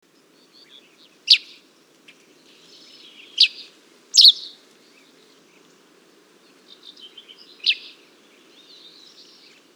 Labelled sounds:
Yellow-throated Sparrow (Gymnoris xanthocollis)
- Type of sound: call
- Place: Akçakent, Nizip, Gaziantep, Turkey
- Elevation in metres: 500
- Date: 2000-05-07 10:30